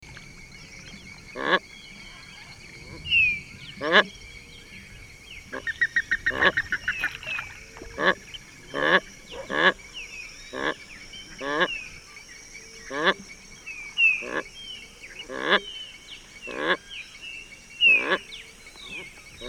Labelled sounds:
Orinoco Goose (Neochen jubata)
- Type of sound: call
- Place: Barba Azul Nature Reserve, Beni, Bolivia
- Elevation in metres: 150
- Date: 2014-09-11 17:30
- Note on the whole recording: calls from the same bird as in XC200619